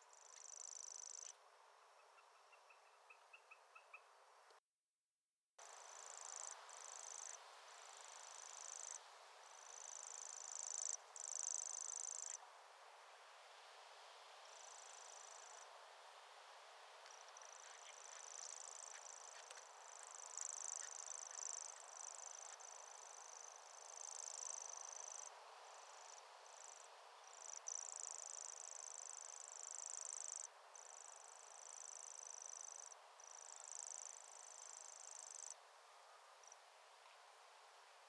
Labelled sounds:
Common Grasshopper Warbler (Locustella naevia)
- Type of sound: song